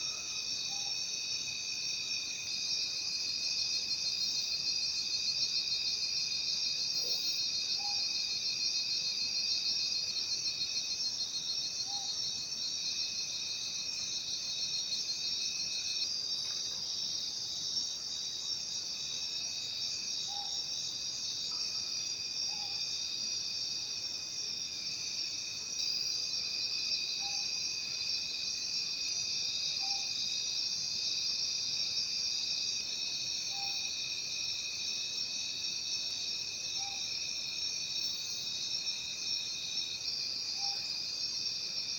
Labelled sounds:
Tropical Screech Owl (Megascops choliba)
- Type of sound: call
- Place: Altos del Maria area, Panama
- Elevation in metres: 550
- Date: 2019-12-19 04:30